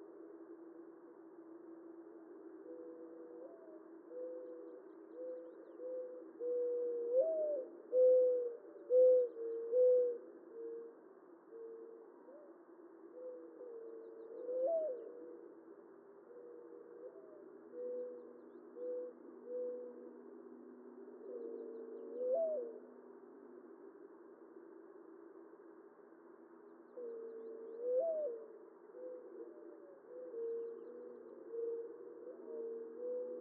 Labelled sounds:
Mourning Dove (Zenaida macroura)